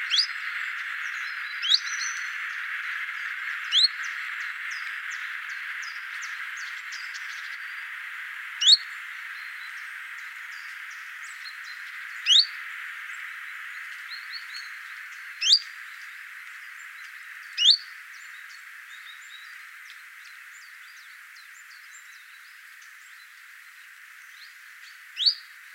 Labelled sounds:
Common Chiffchaff (Phylloscopus collybita)
- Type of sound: call